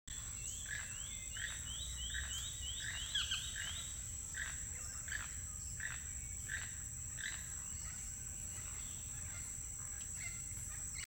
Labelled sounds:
Keel-billed Toucan (Ramphastos sulfuratus)
- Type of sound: call, song
- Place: Corregimiento de Cristóbal (near Gamboa), Colón District, Colón Province, Panama
- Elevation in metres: 50
- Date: 2017-09-15 05:30
- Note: Gamboa, Panama, at dawn: 3-4 species singing The recording was not modified. The habitat was in the city of Gamboa. Keel-billed Toucans were perched in a barren tree at the side of the street. Two or three other mystery species can be heard too. The Toucans were active and vocal in the tree. Then they flew away. It was dawn with a mist. "Songs and Background species IDed by Kent Livezey" Thank you for your interest in these birds, and a big thank you to Kent! Larry Joseph at Hazelton, BC, Canada